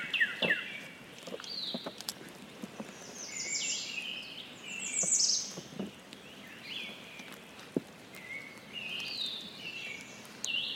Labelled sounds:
American Redstart (Setophaga ruticilla)